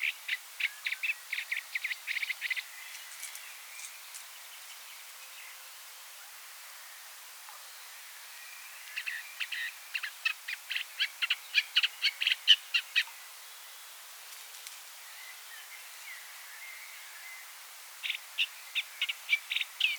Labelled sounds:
Eurasian Reed Warbler (Acrocephalus scirpaceus)